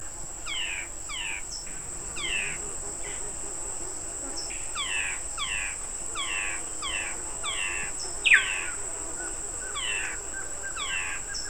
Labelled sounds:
Coraya Wren (Pheugopedius coraya)
- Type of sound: call
- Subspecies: caurensis
- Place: Lower Rio Caura area, Bolivar 50 -, Venezuela
- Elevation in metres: 100
- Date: 1997-03-24 11:00